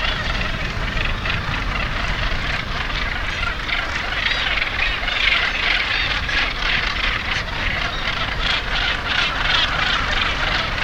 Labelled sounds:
Northern Gannet (Morus bassanus)